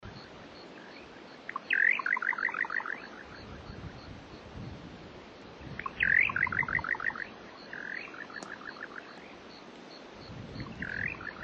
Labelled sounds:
Little Nightjar (Setopagis parvula)
- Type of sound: song
- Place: Serra da Taborja, São José da Tapera - AL., Brazil
- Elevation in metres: 250
- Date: 2009-04-20 20:35